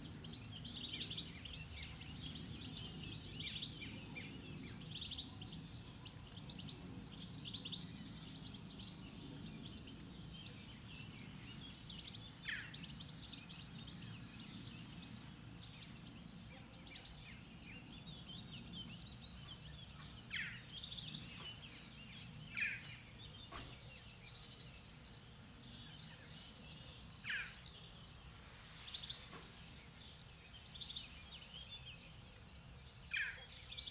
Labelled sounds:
Common Swift (Apus apus)
- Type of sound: flight call